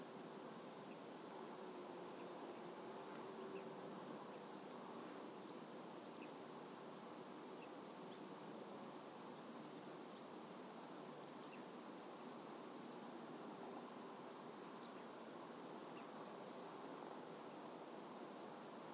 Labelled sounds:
Eurasian Dotterel (Charadrius morinellus)
- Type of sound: call, flight call
- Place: Deelen, Ede, Gelderland, Netherlands
- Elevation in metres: 80
- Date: 2015-08-29 09:30
- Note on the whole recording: Flyijng over the veluwe (mostly heath and pinetrees). Different series of calls at 0:32